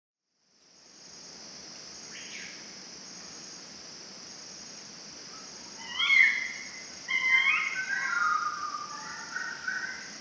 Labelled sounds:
Dusky Megapode (Megapodius freycinet)
- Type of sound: song
- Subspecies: freycinet
- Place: Kota Waisai, Kabupaten Raja Ampat, Papua Barat, Indonesia
- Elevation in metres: 30
- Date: 2019-08-27 07:00